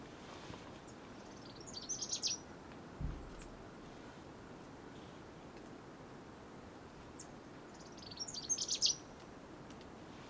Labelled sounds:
Citrine Warbler (Myiothlypis luteoviridis)
- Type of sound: song
- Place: Vitilia, Fómeque, Cundinamarca, Colombia
- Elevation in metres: 2200
- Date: 2019-07-17 07:00